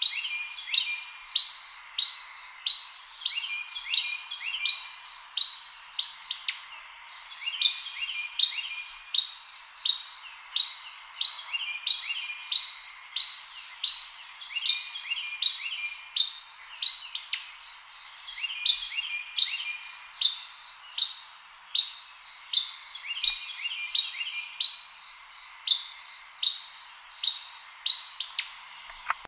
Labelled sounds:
Acadian Flycatcher (Empidonax virescens)
- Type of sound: dawn song